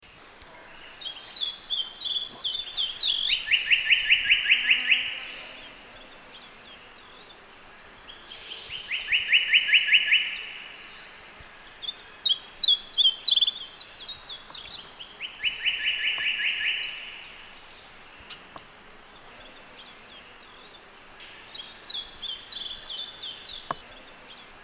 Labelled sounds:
Flame Robin (Petroica phoenicea)
- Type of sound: song
- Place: Toolangi, Murrindindi Shire, Victoria, Australia
- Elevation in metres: 900
- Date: 2015-10-13 09:12